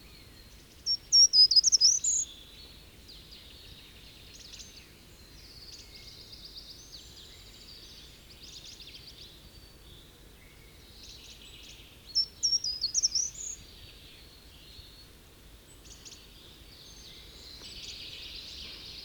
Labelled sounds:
Short-toed Treecreeper (Certhia brachydactyla)
- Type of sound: song
- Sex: male
- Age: adult
- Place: Faaborg, Faaborg-Midtfyn Municipality, Region of Southern Denmark, Denmark
- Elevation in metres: 50
- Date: 2001-04-11 08:00